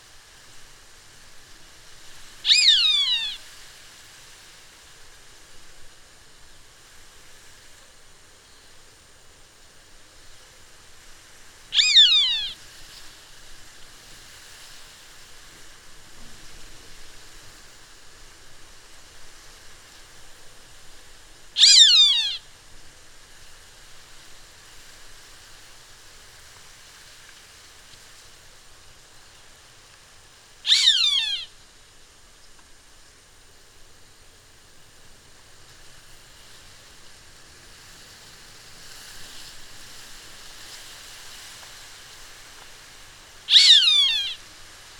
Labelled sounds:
Roadside Hawk (Rupornis magnirostris)